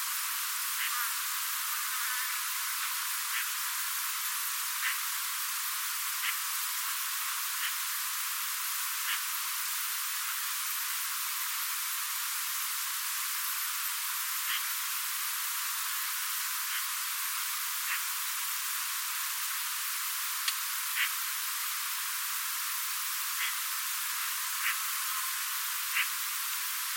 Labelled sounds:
Eurasian Magpie (Pica pica)
- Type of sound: call